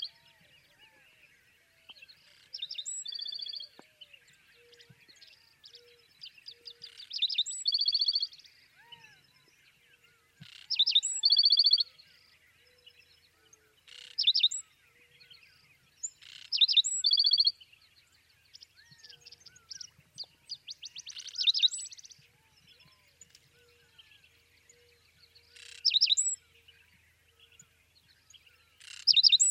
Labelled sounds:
Black-throated Sparrow (Amphispiza bilineata)
- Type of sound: dawn song